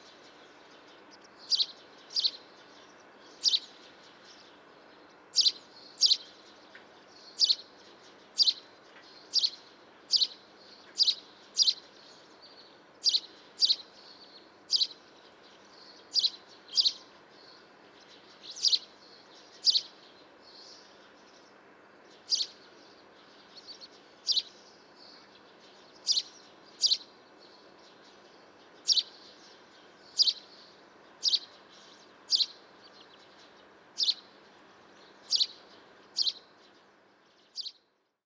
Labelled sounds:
House Sparrow (Passer domesticus)
- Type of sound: song